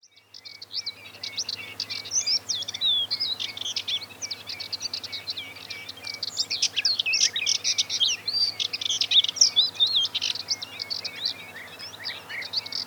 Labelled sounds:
Sardinian Warbler (Curruca melanocephala)
- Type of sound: song
- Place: Salinas Forte do Rato, Tavira, Faro District, Portugal
- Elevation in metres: 0
- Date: 2022-05-08 06:46